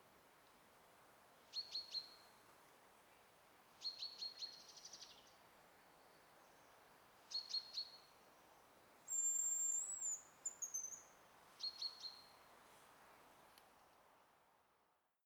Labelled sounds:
Hazel Grouse (Tetrastes bonasia)
- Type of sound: song